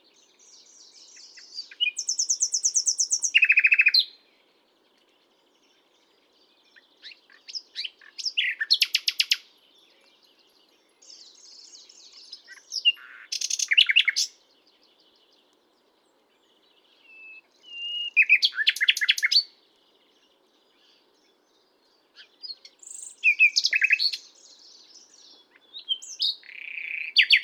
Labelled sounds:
Common Nightingale (Luscinia megarhynchos)
- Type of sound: song